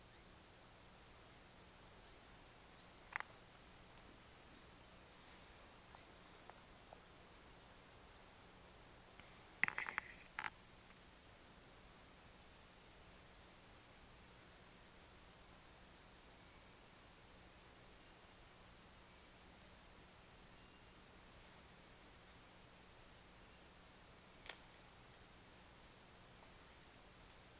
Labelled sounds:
Blue-and-black Tanager (Tangara vassorii)
- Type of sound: call
- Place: Sonsón, Antioquia, Vereda San Francisco, Cerro de las Palomas, Páramo de Sonsón, Colombia
- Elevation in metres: 3000
- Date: 2010-01-05 08:10
- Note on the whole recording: Ref Tape OHM66B 0723- Tres individuos en rastrojo alto. 20 m del micrófono. Vocalización natural